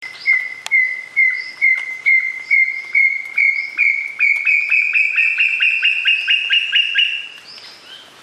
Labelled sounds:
Brown Tinamou (Crypturellus obsoletus)
- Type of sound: song
- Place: Siderópolis, Santa Catarina, Brazil
- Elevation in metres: 110
- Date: 2011-10-01 07:40